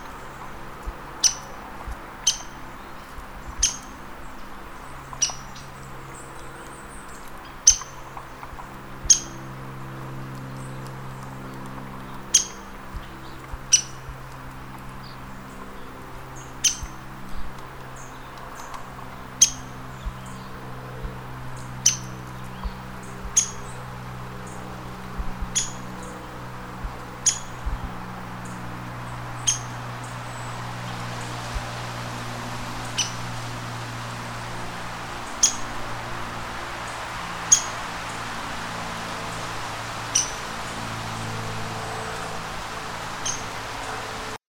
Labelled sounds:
Downy Woodpecker (Dryobates pubescens)